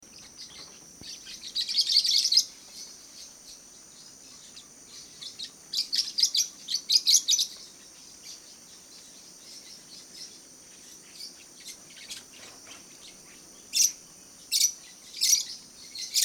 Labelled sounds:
Spectacled Parrotlet (Forpus conspicillatus)
- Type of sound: call
- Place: Laguna de Sonso, Valle del Cauca, Colombia
- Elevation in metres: 950
- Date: 2017-08-28 15:00